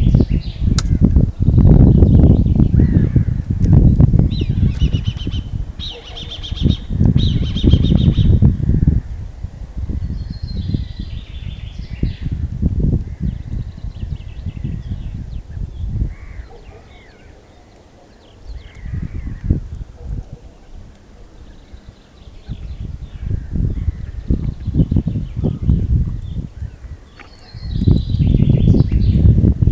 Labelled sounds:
Black Kite (Milvus migrans)
- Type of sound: flight call